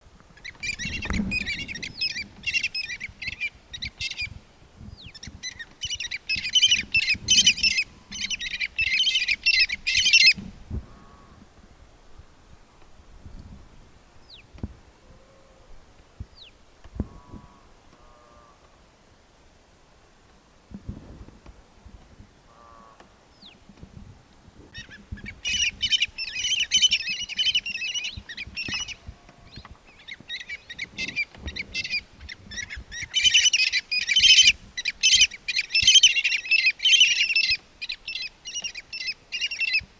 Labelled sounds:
Orange River Francolin (Scleroptila gutturalis)
- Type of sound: call
- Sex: male
- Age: adult
- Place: Bakenkop, Austin's Post area, Edenburg, Free State, South Africa
- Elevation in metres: 1300
- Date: 2021-07-17 09:00
- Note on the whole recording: Covey of about 8 francolins in open patch of grassland